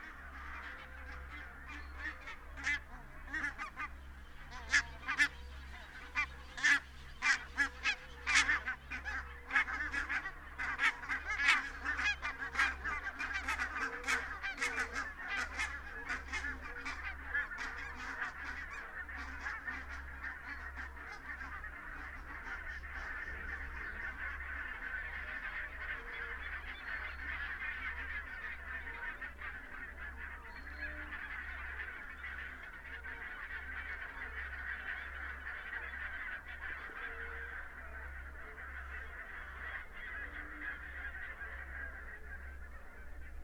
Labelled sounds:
Barnacle Goose (Branta leucopsis)
- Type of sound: call, flight call
- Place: Caerlaverock WWT, Dumfriesshire, Scotland, United Kingdom
- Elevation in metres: 10
- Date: 2022-01-30 08:01